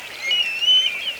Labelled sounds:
Grey Plover (Pluvialis squatarola)
- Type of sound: call
- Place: Nordfriesland (near Tönning), Schleswig-Holstein, Germany
- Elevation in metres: 0
- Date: 2023-08-24 18:00